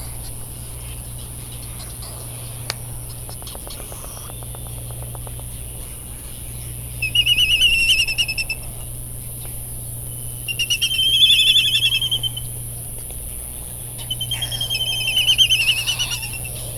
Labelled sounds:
Bonin Petrel (Pterodroma hypoleuca)